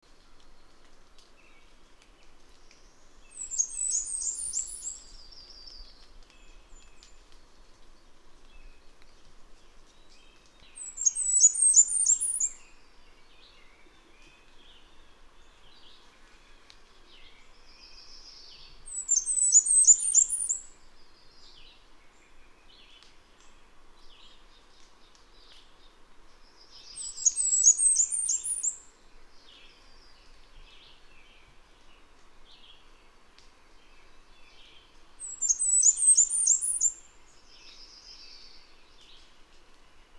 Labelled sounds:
Blackburnian Warbler (Setophaga fusca)
- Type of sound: song
- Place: Lac-Supérieur, Les Laurentides Regional County Municipality, Quebec, Canada
- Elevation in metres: 320
- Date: 2008-06-04 10:00